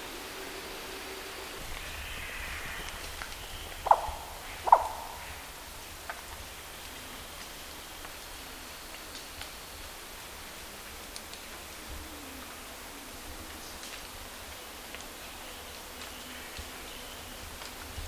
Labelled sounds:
Cinnabar Boobook (Ninox ios)
- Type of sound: call